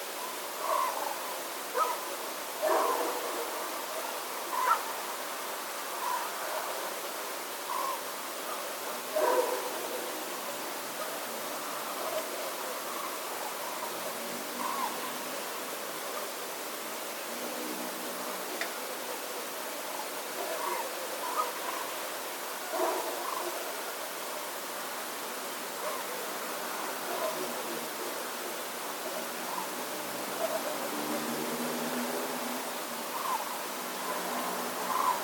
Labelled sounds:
Common Crane (Grus grus)
- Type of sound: nocturnal flight call